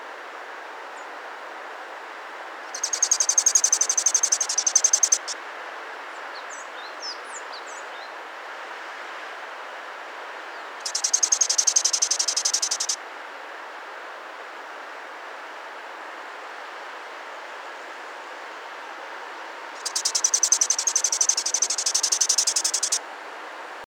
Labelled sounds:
Rusty-crowned Tit-Spinetail (Leptasthenura pileata)
- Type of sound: call